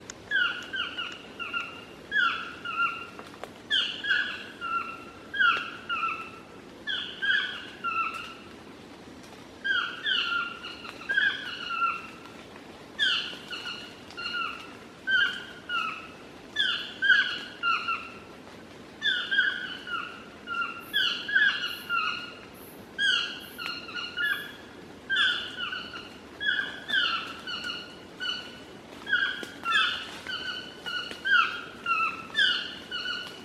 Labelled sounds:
Yellow-throated Toucan (Ramphastos ambiguus)
- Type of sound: song
- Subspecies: ambiguus
- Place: Reguardo indigena jardin de la sierra Orito, Putumayo, Colombia
- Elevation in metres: 1000
- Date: 2016-05-23 16:00